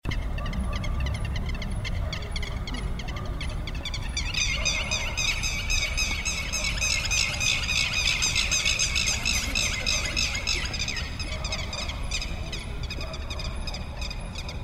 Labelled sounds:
Red-wattled Lapwing (Vanellus indicus)
- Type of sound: call
- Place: Dehradun, Dehradun, Uttarakhand, India
- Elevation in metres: 600
- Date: 2013-03-08 18:00